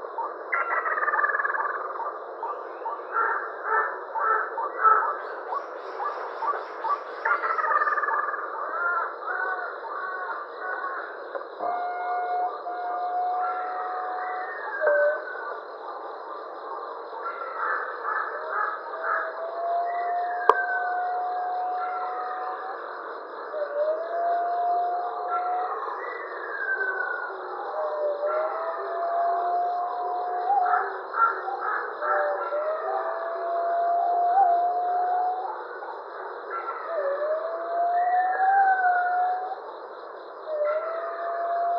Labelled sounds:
Taiwan Green Pigeon (Treron formosae)
- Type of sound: song